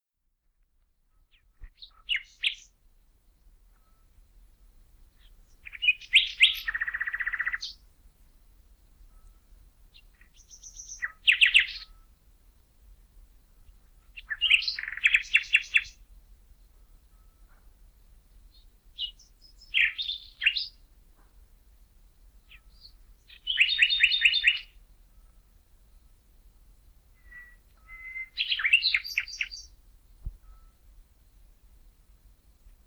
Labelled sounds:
Common Nightingale (Luscinia megarhynchos)
- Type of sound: song
- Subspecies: megarhynchos
- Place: Castellina Marittima, Pisa, Tuscany, Italy
- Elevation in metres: 460
- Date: 2014-05-30 22:30